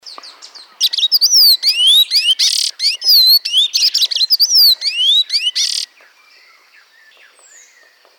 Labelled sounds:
Azure-shouldered Tanager (Thraupis cyanoptera)
- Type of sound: song
- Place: Parque do Zizo, Sao Paulo State, Brazil
- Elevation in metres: 700
- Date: 2006-11-06 06:58